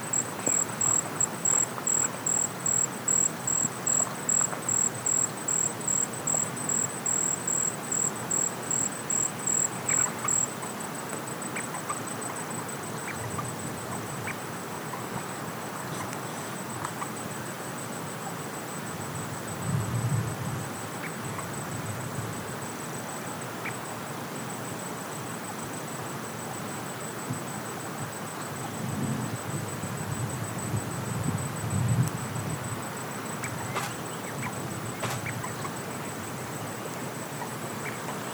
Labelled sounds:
Palkachupa Cotinga (Phibalura boliviana)
- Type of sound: call